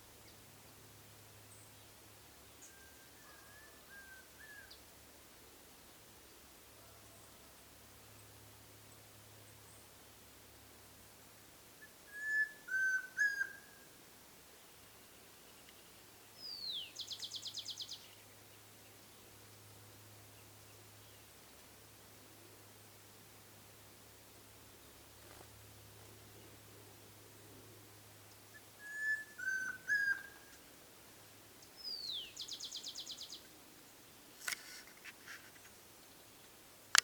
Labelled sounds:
Chestnut-crowned Antpitta (Grallaria ruficapilla)
- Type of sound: song